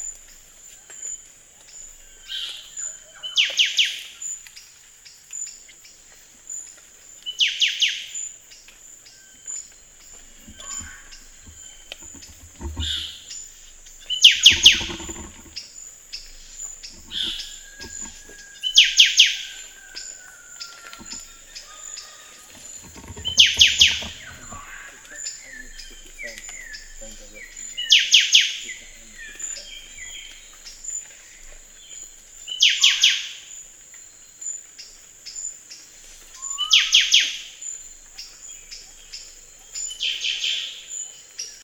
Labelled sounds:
Sooty Thicket Fantail (Rhipidura threnothorax)
- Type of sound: call